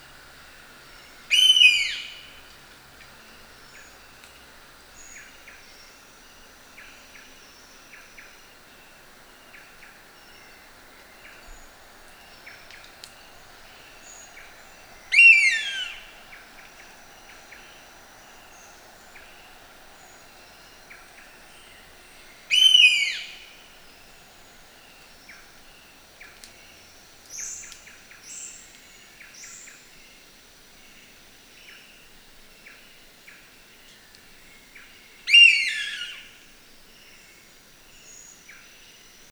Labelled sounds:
Grey-lined Hawk (Buteo nitidus)
- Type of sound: chamado